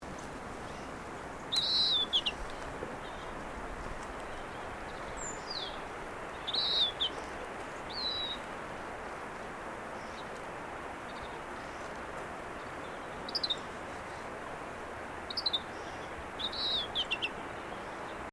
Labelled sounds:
Yellow-breasted Greenfinch (Chloris spinoides)
- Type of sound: song
- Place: Dirang, Arunachal Pradesh, India
- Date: 2009-02-12